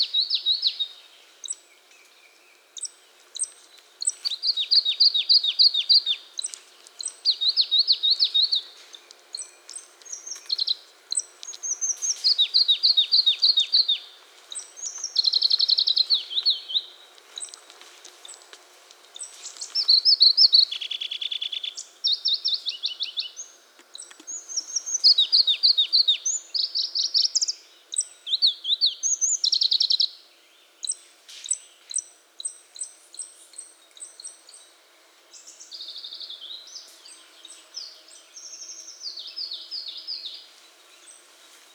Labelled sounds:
Pallas's Leaf Warbler (Phylloscopus proregulus)
- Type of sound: song
- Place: Bol'shaya Rechka, Irkutsky District, Irkutskaya oblast', Russian Federation
- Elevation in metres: 460
- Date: 2019-06-18 11:00